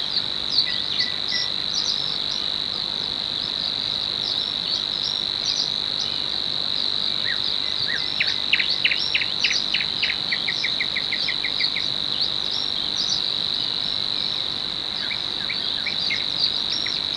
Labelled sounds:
Savi's Warbler (Locustella luscinioides)
- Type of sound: song